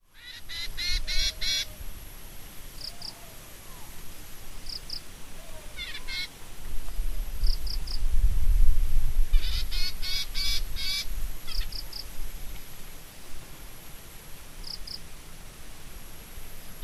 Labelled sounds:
Ashy-headed Babbler (Pellorneum cinereiceps)
- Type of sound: call
- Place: Near Sabang, Palawan, Philippines
- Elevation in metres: 50
- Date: 2014-07-24 16:00